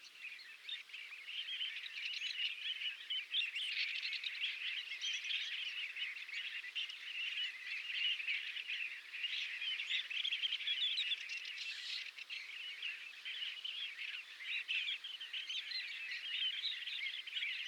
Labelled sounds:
Dunlin (Calidris alpina)
- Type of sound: call